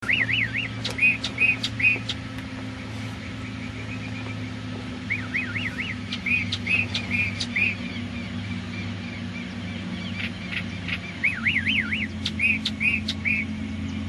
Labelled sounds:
Chalk-browed Mockingbird (Mimus saturninus)
- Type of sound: song
- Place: Minas, Uruguay
- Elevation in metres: 00
- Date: 2006-09-08 9:00
- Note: It is the same bird and recording as numbers 18.980,now imitating the sound of the alarm of a car,and chopí blackbird!!.After almost 20 minutes of recording,and with these funny imitations,the show was over